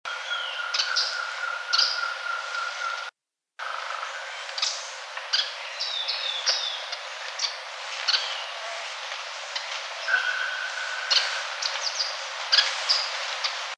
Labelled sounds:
Oustalet's Tyrannulet (Phylloscartes oustaleti)
- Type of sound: call
- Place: Reserva Biológica Augusto Ruschi, Santa Teresa, Espirito Santo, Brazil
- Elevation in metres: 800
- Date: 2004-09-08 00:00